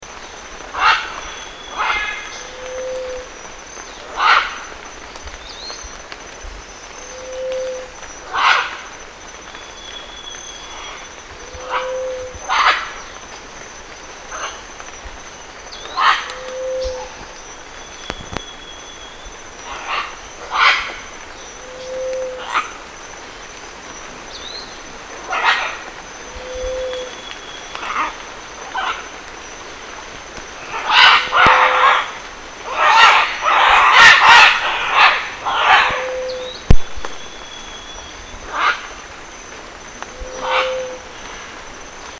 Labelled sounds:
Scarlet Macaw (Ara macao)
- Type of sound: call
- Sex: female, male
- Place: Novo Repartimento, Pará, Brazil
- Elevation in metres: 90
- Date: 2015-01-17 07:00